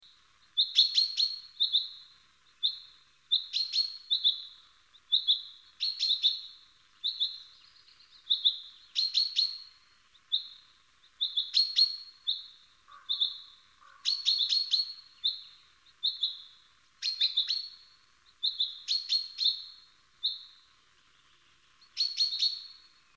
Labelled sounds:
Common Chaffinch (Fringilla coelebs)
- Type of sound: alarm call
- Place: Tivedens National Park, Västergötland, Sweden
- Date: 2006-06-06